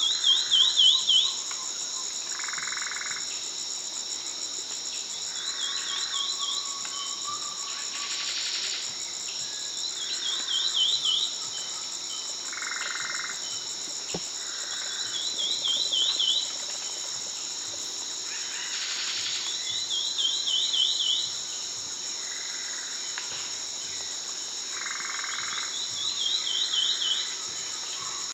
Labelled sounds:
Rose-breasted Chat (Granatellus pelzelni)
- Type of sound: song